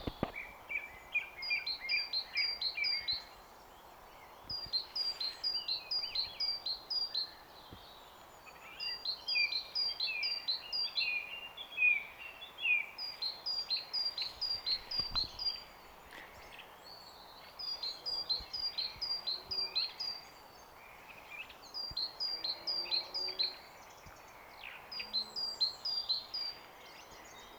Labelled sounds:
Great Tit (Parus major)
- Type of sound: song
- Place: Port Meadow, Oxfordshire, England, United Kingdom
- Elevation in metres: 60
- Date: 2021-02-06 13:11
- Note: Comments: None. Recording modifications: No edits. Recorded using Olympus LS-P1. Habitat (inc. vegetation and level): Small wood surrounder by a flood meadow. Behaviour: Bird singing from atop a tree. Sex (with ID cues): None. Weather and other conditions: Cloudy afternoon. Comments on other birds: None